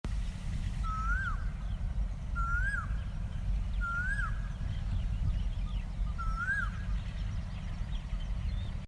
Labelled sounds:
Asian Koel (Eudynamys scolopaceus)
- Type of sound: song
- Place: Shagang Ranch, Kinmen, Taiwan
- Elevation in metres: 10
- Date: 2016-05-11 08:00